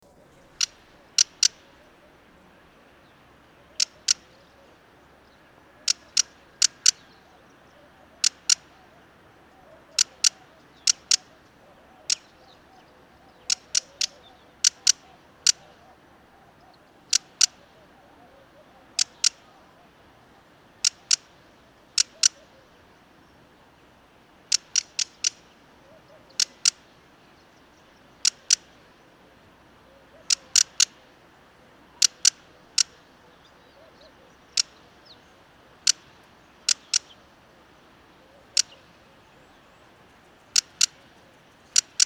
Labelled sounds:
Masked Shrike (Lanius nubicus)
- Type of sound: call
- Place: Gibe Gorge, Ethiopia
- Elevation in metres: 1600
- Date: 2015-01-12 07:20
- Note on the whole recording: calls from a single bird perched at the top of some short bushes in an open area surrounded by thornscrub and near a large river